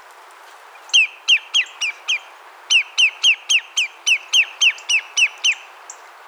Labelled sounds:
Lesser Yellowlegs (Tringa flavipes)
- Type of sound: call
- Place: Prime Hook, DE, United States
- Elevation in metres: 0
- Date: 2011-05-01 08:22